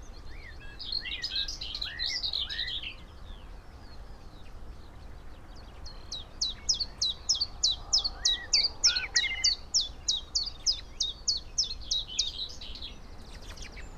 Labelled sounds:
Common Chiffchaff (Phylloscopus collybita)